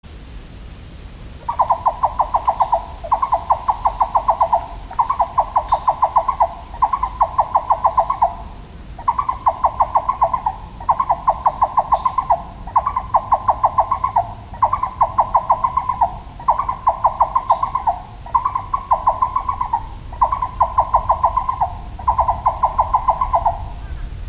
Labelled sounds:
Chinese Barbet (Psilopogon faber)
- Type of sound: song
- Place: Hong Kong, China
- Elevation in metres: 200
- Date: 2020-04-18 13:30